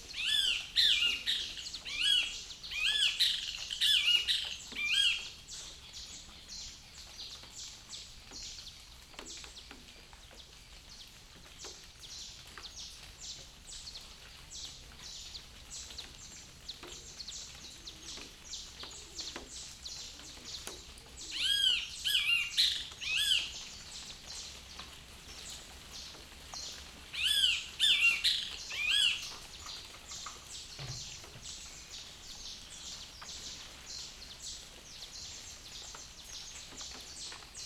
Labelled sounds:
Great Kiskadee (Pitangus sulphuratus)
- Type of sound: song